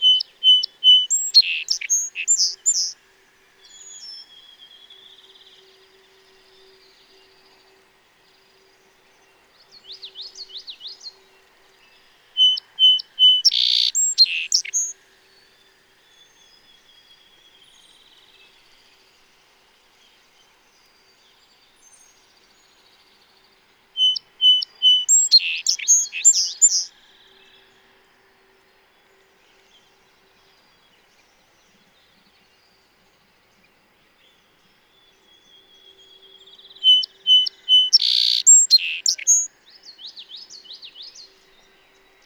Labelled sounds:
Song Sparrow (Melospiza melodia)
- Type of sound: song